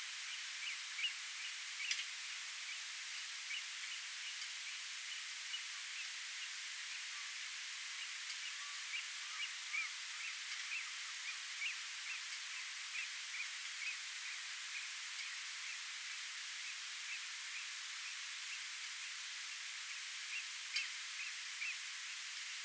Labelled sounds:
Pied Avocet (Recurvirostra avosetta)
- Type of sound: nocturnal flight call
- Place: Bremerhaven, Bremen, Germany
- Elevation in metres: 10
- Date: 2020-07-21 01:30